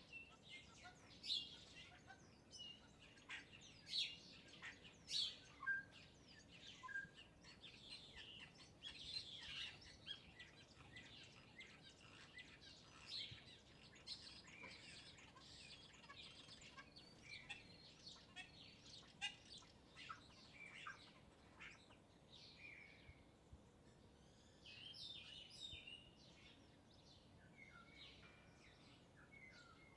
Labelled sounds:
Common Starling (Sturnus vulgaris)